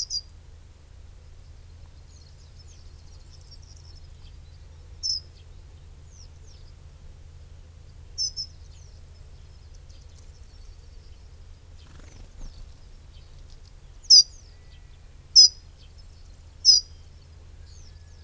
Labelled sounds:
Dunnock (Prunella modularis)
- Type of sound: call